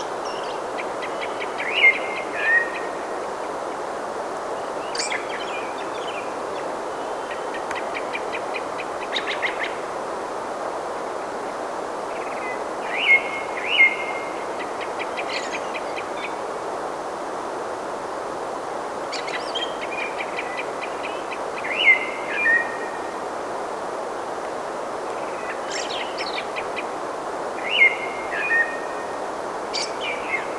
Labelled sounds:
Dusky Thrush (Turdus eunomus)
- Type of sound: song